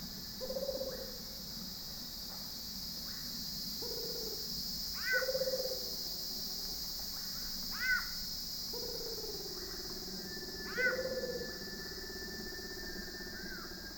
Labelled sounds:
Rufous-capped Motmot (Baryphthengus ruficapillus)
- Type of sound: song
- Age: adult
- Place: São Francisco do Sul, Santa Catarina, Brazil
- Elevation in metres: 20
- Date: 2020-01-13 19:35